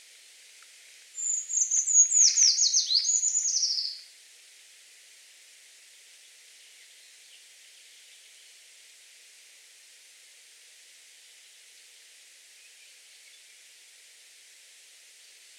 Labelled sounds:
Eurasian Treecreeper (Certhia familiaris)
- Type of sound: song
- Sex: male
- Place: Gmina Radków (near Kudowa-Zdrój), kłodzki, Województwo dolnośląskie, Poland
- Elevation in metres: 750
- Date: 2019-03-26 07:30